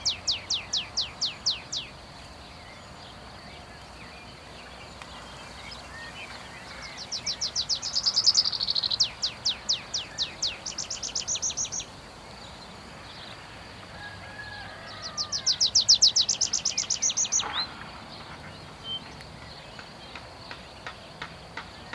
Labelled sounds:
Tree Pipit (Anthus trivialis)
- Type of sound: song